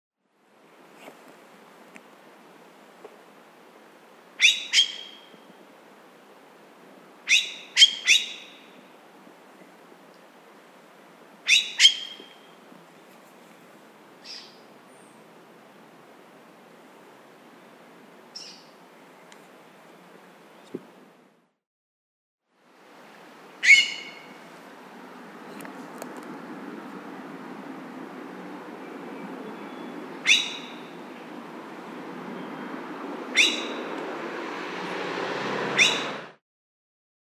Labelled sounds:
Unicolored Jay (Aphelocoma unicolor)
- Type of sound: call
- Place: Oaxaca-Tuxtepec Highway, above Valle Nacional, Oaxaca, Mexico
- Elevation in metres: 1600
- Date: 2017-12-22 10:00